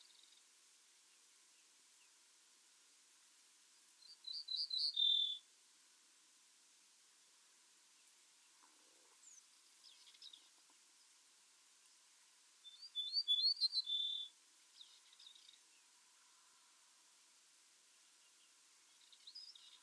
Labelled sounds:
Ortolan Bunting (Emberiza hortulana)
- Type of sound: song